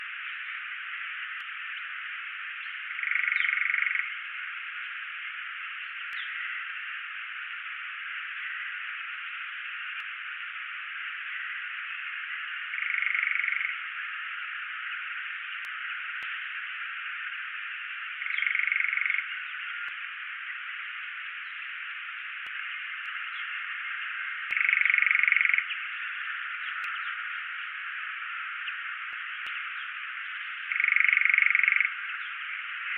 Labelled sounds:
Lesser Spotted Woodpecker (Dryobates minor)
- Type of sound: drumming
- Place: Montardon, Pyrénées-Atlantiques, Aquitaine, France
- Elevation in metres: 240
- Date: 2013-11-02 09:00
- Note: In border of a small forest of deciduous trees Sounds like drumming but I do not think it is from some Woodpecker Thank you in advance for helping me. Bernard